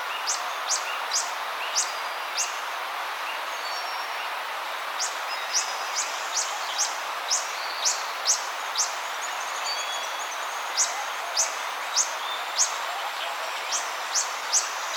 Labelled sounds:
Brown Violetear (Colibri delphinae)
- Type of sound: song
- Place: Chapare, Cochabamba Department, Bolivia
- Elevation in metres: 1200
- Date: 2001-09-13 09:00
- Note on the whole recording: Natural song from a bird sitting about 10-12m up on exposed mossy branches, occasionally flying out (flight display?) between songs. Upper tropical/lower subtropical forest along highway